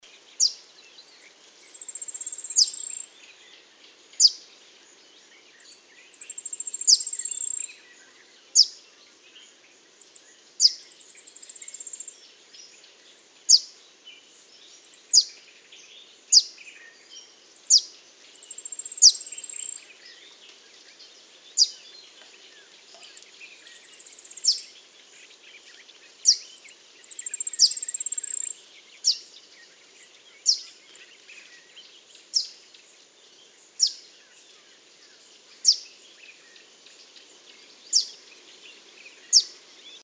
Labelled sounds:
Red-throated Twinspot (Hypargos niveoguttatus)
- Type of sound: call, song
- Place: Kasisi Mission, Lusaka Province, Zambia
- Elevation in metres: 1100
- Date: 2021-12-25